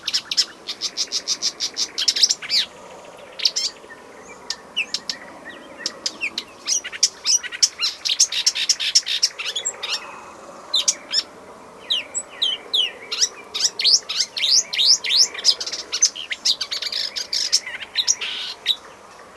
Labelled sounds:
Marsh Warbler (Acrocephalus palustris)
- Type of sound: song